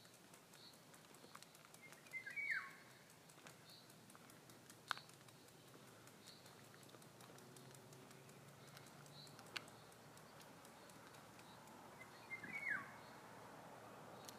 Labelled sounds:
Eurasian Golden Oriole (Oriolus oriolus)
- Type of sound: song